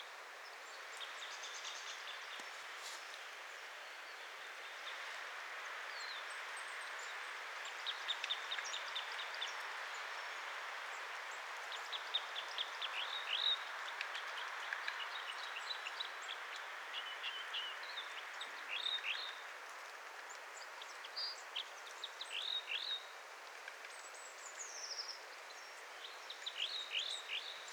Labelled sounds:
Red Crossbill (Loxia curvirostra)
- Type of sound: song